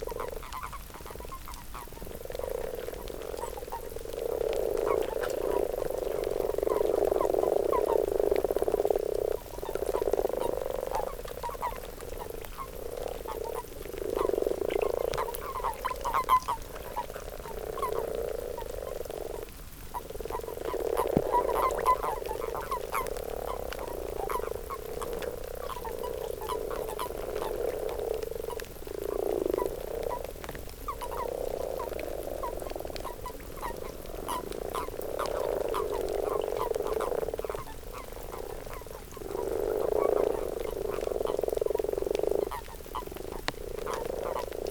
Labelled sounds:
Common Frog (Rana temporaria)
- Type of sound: advertisement call